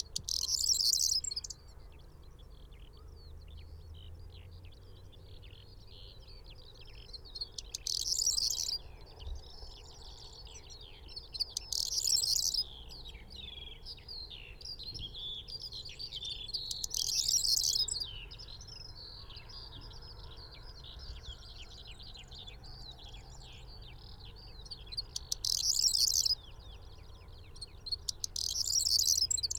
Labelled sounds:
Corn Bunting (Emberiza calandra)
- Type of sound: song